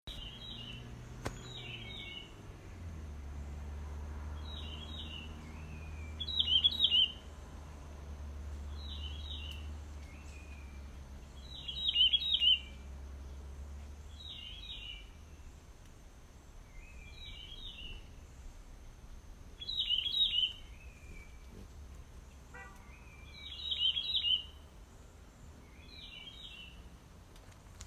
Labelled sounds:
White-breasted Wood Wren (Henicorhina leucosticta)
- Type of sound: song
- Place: Altos de Campana National Park (near Campana, Panama), Capira District, Panamá, Panama
- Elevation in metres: 800
- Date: 2019-12-25 09:30
- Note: Duet recorded from el Sendero de la Cruz